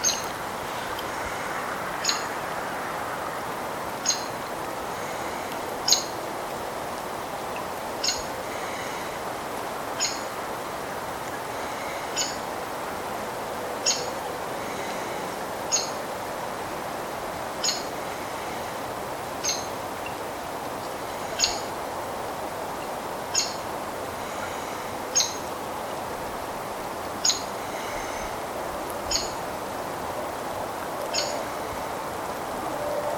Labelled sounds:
Hairy Woodpecker (Leuconotopicus villosus)
- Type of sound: call
- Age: adult
- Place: Miami Township (near Cleves), Hamilton County, Ohio, United States
- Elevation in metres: 240
- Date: 2023-01-13 11:24
- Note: Bird calling from riparian habitat along creekbed